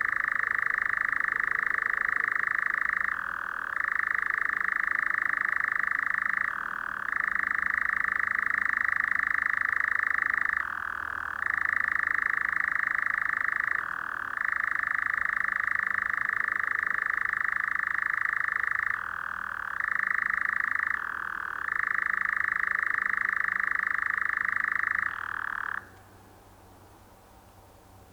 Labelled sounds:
European Nightjar (Caprimulgus europaeus)